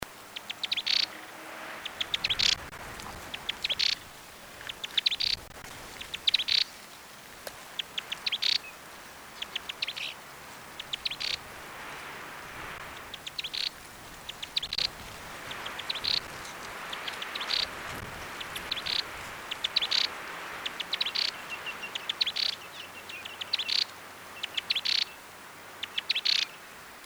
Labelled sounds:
Rufous-sided Pygmy Tyrant (Euscarthmus rufomarginatus)
- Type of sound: song
- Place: Guiné, Bahia, Brazil
- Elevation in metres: 1000
- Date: 2001-11-19 06:19